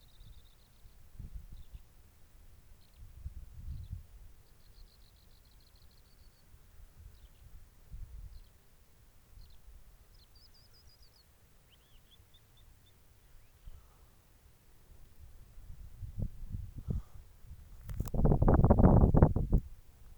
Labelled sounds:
Sand Lark (Alaudala raytal)
- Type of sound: flight call